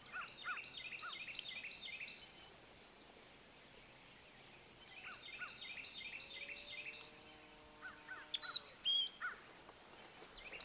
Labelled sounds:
Carolina Chickadee (Poecile carolinensis)